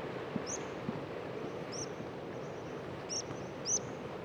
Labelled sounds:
Water Pipit (Anthus spinoletta)
- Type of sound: call
- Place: Arrondissement de Dole (near Champagne-sur-Loue), Jura, Bourgogne-Franche-Comté, France
- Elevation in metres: 240
- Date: 2022-11-19 14:30